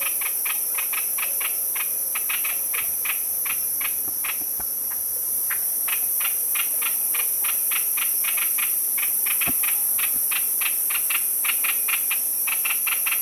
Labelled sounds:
Cabanis's Greenbul (Phyllastrephus cabanisi)
- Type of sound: call